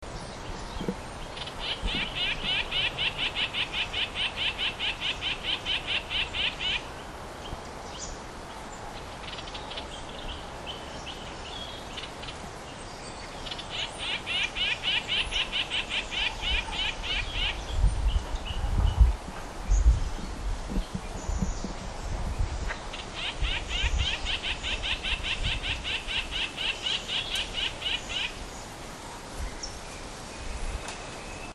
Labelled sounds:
Grey-olive Greenbul (Phyllastrephus cerviniventris)
- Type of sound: song
- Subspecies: cerviniventris
- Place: Loresho, Nairobi, Kenya
- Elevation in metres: 1800
- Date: 2011-02-05 10:00